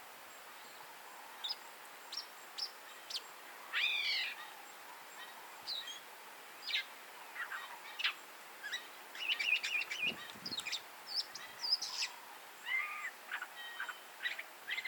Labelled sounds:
Mocking Cliff Chat (Thamnolaea cinnamomeiventris)